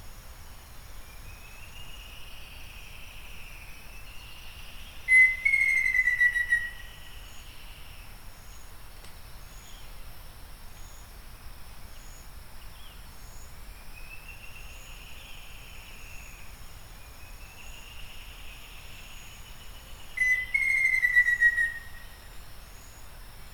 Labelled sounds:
Black-faced Antthrush (Formicarius analis)
- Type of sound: song